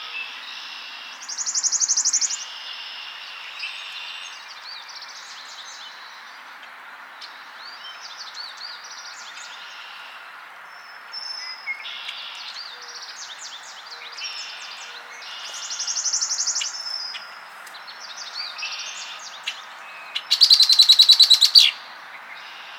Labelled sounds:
Red-winged Blackbird (Agelaius phoeniceus)